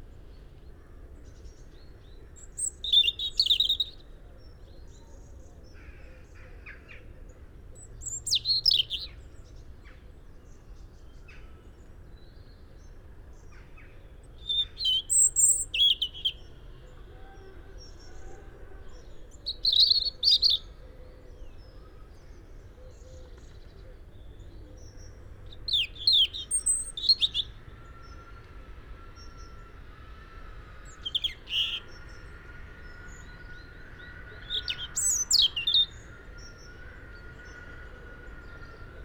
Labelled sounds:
European Robin (Erithacus rubecula)
- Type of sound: song